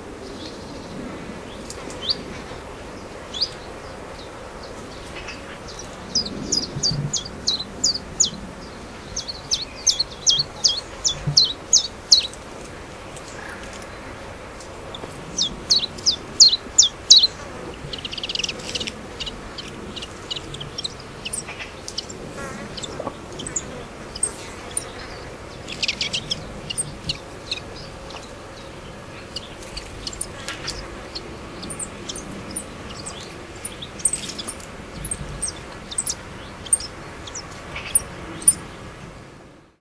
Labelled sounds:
Common Chiffchaff (Phylloscopus collybita)